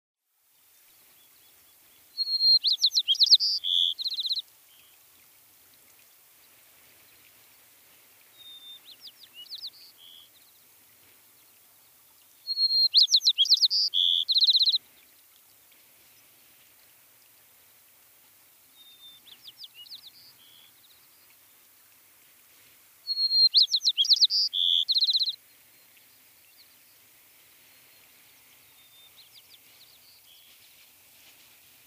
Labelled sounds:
White-crowned Sparrow (Zonotrichia leucophrys)
- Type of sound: song
- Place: Beartooth Pass area, Carbon County, Montana, United States
- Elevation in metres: 3100
- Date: 2015-05-31 09:11
- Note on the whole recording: in alpine tundra